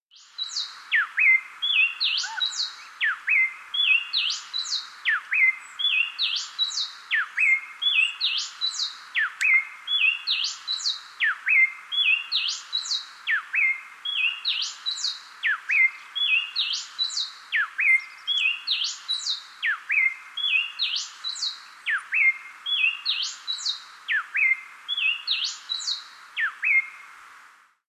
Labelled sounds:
Plain-tailed Wren (Pheugopedius euophrys)
- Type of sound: song
- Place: Apaya-Andamarca road, Junín, Peru
- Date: 2008-08-05 15:05
- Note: ID certainty 100%. (Archiv. tape 537 side A track 139 seq. A)